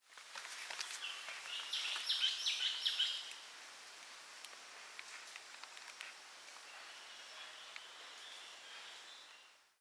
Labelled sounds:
Bridled Honeyeater (Bolemoreus frenatus)
- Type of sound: call
- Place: Cape Tribulation, Douglas Shire, Queensland, Australia
- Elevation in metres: 20
- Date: 2017-07-23 10:30
- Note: Used high pass filter; I think it is Yellow-faced Honeyeater; but it is Bridled Honeyeater ;-)